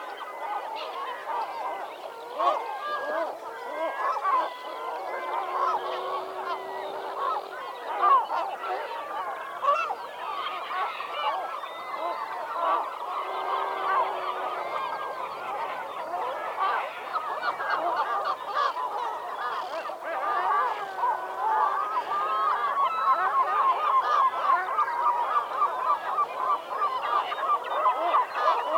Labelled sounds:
Vega Gull (Larus vegae)
- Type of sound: call